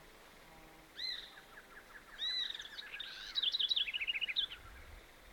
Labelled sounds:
Cliff Flycatcher (Hirundinea ferruginea)
- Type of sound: call
- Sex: female, male
- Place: airstrip Cerro San Simon, Itenez, Beni Department, Bolivia
- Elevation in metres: 500
- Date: 2021-05-16 08:52
- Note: in serrado habitat, on sharp edge (cliff) of the cerro